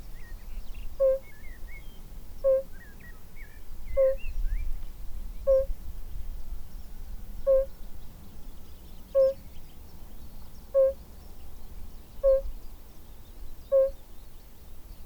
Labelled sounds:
Yellow-Bellied Toad (Bombina variegata)
- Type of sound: advertisement call
- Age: adult
- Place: Pustomytivs'kyi district, Lviv Oblast, Ukraine
- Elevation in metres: 280
- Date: 2018-06-12 11:30
- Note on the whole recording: I heard this call several times from a distance and thought it was a Common Cuckoo without the intro, then discovered it was Yellow-bellied Toad in a small water-filled rut on a track. Very far carrying sound